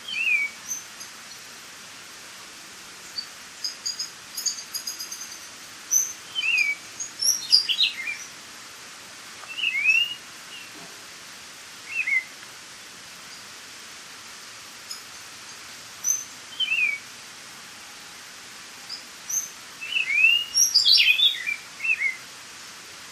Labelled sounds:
Buff-throated Saltator (Saltator maximus)
- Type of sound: song